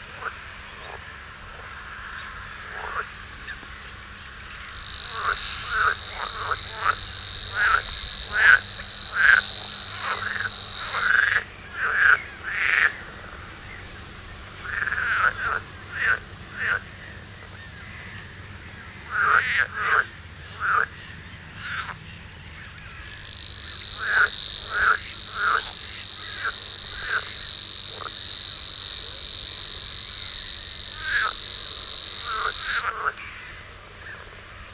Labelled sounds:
Savi's Warbler (Locustella luscinioides)
- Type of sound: song